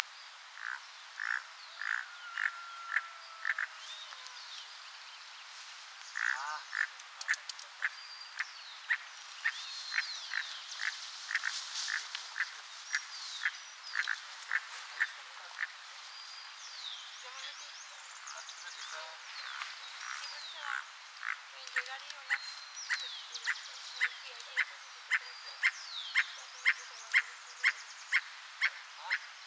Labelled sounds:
White-throated Toucanet (Aulacorhynchus albivitta)
- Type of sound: song
- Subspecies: albivitta
- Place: Reserva San Rafael, Vereda La Aguadita, Fusafasugá, Cundinamarca, Colombia
- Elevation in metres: 2000
- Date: 2015-05-09 14:16